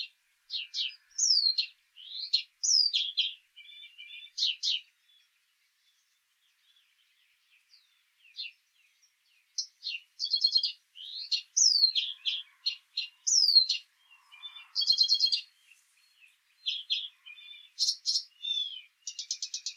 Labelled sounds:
Blyth's Reed Warbler (Acrocephalus dumetorum)
- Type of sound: song